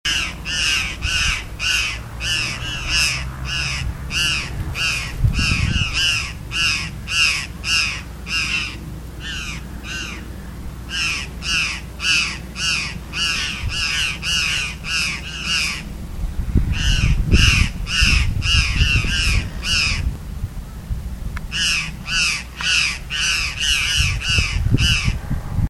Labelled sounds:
Curl-crested Jay (Cyanocorax cristatellus)
- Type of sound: alarm call
- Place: Lavras, Lavras, Minas Gerais, Brazil
- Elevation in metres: 950
- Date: 2014-05-25 10:00